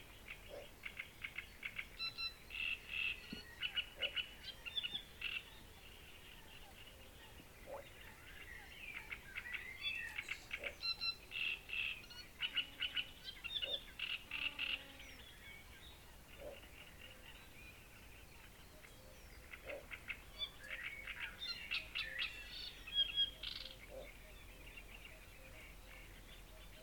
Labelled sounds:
Great Reed Warbler (Acrocephalus arundinaceus)
- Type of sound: song